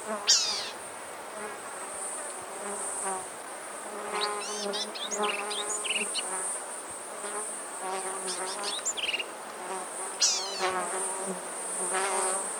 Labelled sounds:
Blue-grey Gnatcatcher (Polioptila caerulea)